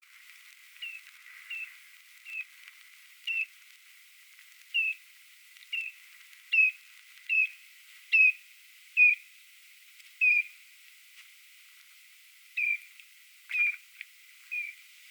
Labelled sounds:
Eurasian Dotterel (Charadrius morinellus)
- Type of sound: adult bird, flight call
- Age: adult
- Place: Gmina Iłowo-Osada (near Narzym), Działdowo County, Warmian-Masurian Voivodeship, Poland
- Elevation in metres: 160
- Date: 2013-08-17 09:00
- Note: Habitat: farmland. Recording fitered - very fast wind